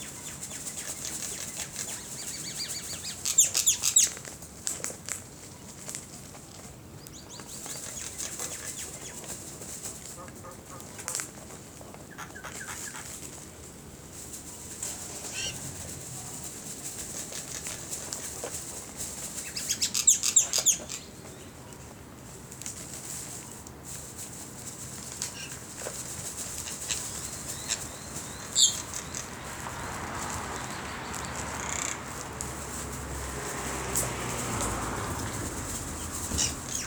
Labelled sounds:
Common Myna (Acridotheres tristis)
- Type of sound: song